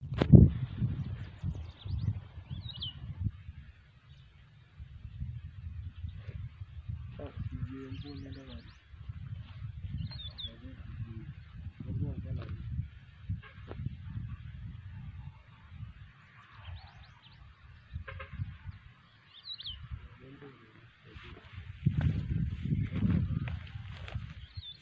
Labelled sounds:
Southern Grosbeak-Canary (Crithagra buchanani)
- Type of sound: call
- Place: Oldonyosambu, Arusha, Tanzania
- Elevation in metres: 1800
- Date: 2020-12-17 9:50